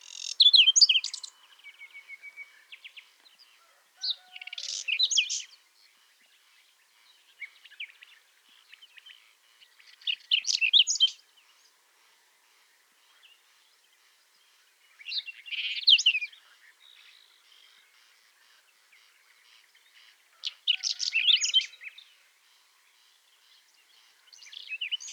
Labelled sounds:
Whinchat (Saxicola rubetra)
- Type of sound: song